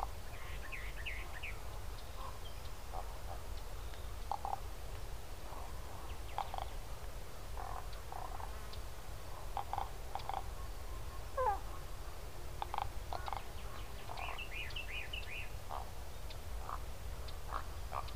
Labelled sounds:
Northern Raven (Corvus corax)
- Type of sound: song